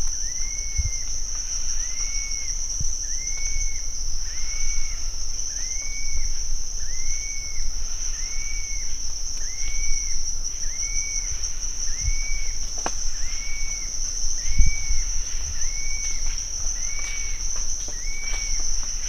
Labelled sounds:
Bronzy Jacamar (Galbula leucogastra)
- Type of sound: call